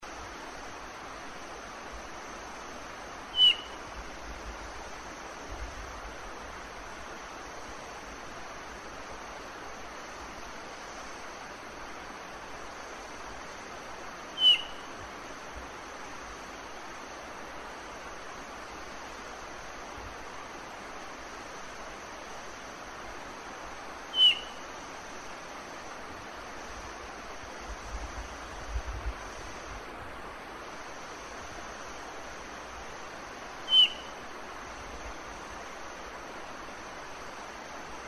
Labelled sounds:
Ochre-breasted Antpitta (Grallaricula flavirostris)
- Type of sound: song
- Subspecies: boliviana
- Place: Apa Apa, near Chulumani, La Paz, Bolivia
- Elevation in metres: 1950
- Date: 2006-04-19 12:00